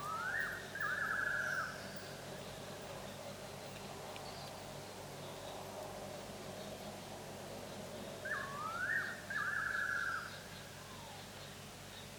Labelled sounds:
Fiery-necked Nightjar (Caprimulgus pectoralis)
- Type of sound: call